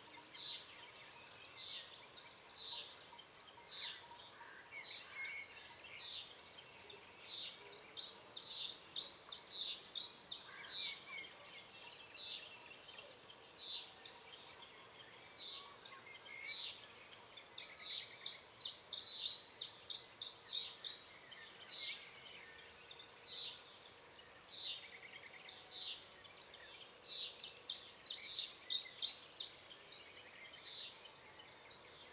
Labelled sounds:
Common Chiffchaff (Phylloscopus collybita)
- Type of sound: song